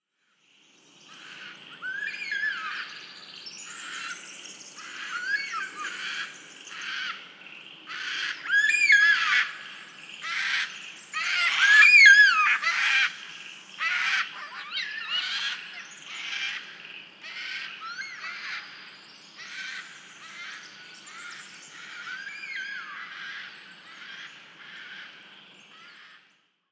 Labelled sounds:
Yellow-tailed Black Cockatoo (Zanda funerea)
- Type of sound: flight call
- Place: Shanes Park, Blacktown City Council, New South Wales, Australia
- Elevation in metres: 20
- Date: 2016-08-01 15:30